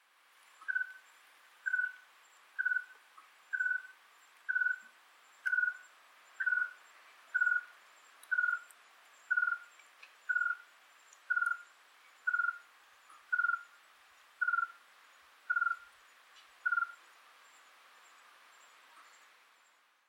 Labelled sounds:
Yellow-fronted Tinkerbird (Pogoniulus chrysoconus)
- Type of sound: song
- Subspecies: chrysoconus
- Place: Toubab Dialaw, Thiès, Senegal
- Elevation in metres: 10
- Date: 2016-03-27 18:00
- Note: Missed out on the first 2-3 notes